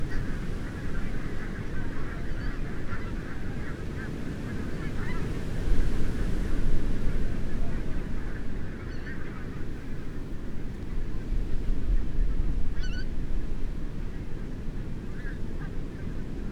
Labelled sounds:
Pink-footed Goose (Anser brachyrhynchus)
- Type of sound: call, flight call
- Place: Caerlaverock WWT, Dumfriesshire, Scotland, United Kingdom
- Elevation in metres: 10
- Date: 2022-02-01 07:28